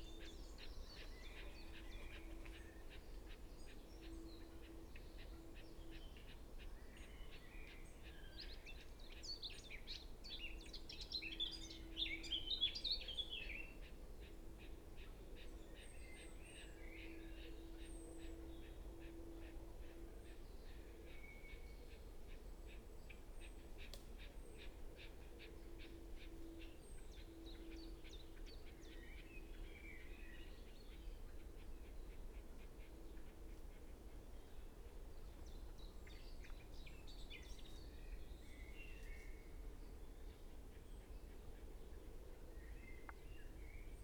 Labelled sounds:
Eurasian Blackcap (Sylvia atricapilla)
- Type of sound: song